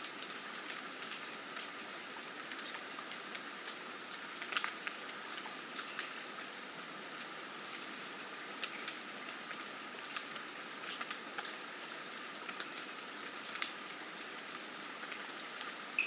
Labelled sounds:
Cinnamon Flycatcher (Pyrrhomyias cinnamomeus)
- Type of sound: song